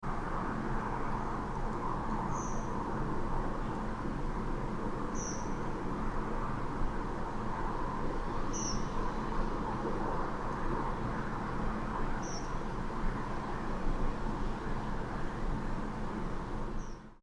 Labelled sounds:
Tree Pipit (Anthus trivialis)
- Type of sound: nocturnal flight call
- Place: Pihlajamäki, Helsinki, Uusimaa, Finland
- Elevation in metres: 40
- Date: 2021-09-30 22:44